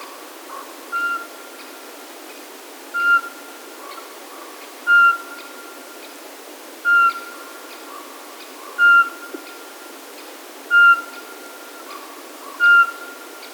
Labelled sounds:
Eurasian Pygmy Owl (Glaucidium passerinum)
- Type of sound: song